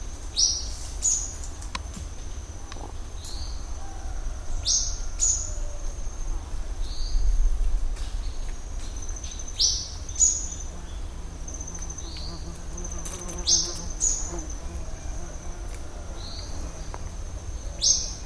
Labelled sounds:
Lesser Woodcreeper (Xiphorhynchus fuscus)
- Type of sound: call
- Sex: female
- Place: Poços de Caldas, Minas Gerais, Brazil
- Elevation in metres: 1100
- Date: 2014-02-13 18:30